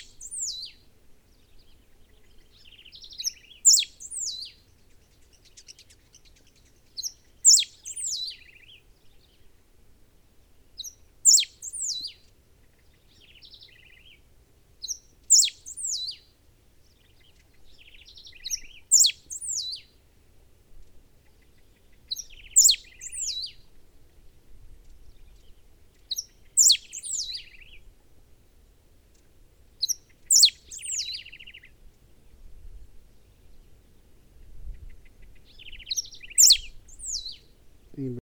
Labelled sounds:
Serra Finch (Embernagra longicauda)